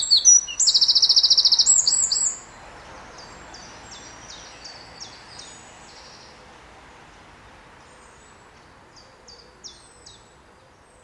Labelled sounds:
Eurasian Wren (Troglodytes troglodytes)
- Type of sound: song